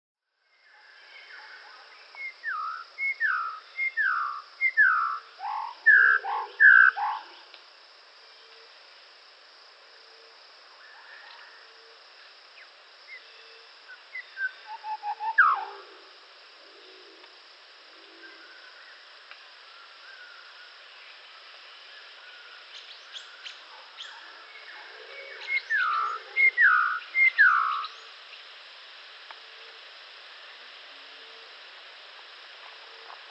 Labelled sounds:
Andaman Shama (Copsychus albiventris)
- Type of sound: song
- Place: Road to Chidya Tapu, South Andaman County, Andaman and Nicobar Islands, India
- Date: 2017-04-21 17:45